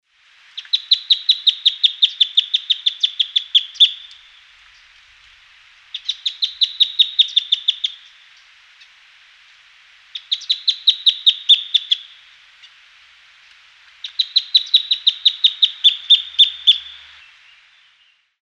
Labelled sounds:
Chaco Earthcreeper (Tarphonomus certhioides)
- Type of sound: song
- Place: Potrerillos, Mendoza, Argentina
- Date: 2004-02-15